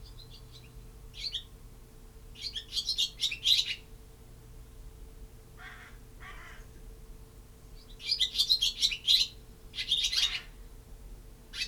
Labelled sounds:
Barn Swallow (Hirundo rustica)
- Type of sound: call